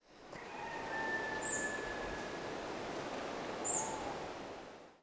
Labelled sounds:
Hawfinch (Coccothraustes coccothraustes)
- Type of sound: call
- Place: Ghardimaou, Jendouba, Tunisia
- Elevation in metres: 750
- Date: 2015-11-14 14:20